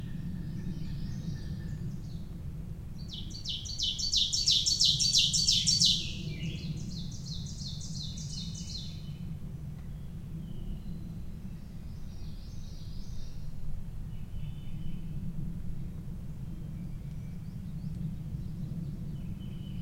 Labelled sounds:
Ovenbird (Seiurus aurocapilla)
- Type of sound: song
- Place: Marsh Creek State Park, Chester, Pennsylvania, United States
- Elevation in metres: 120
- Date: 2013-07-07 08:30
- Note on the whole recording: Mature deciduous forest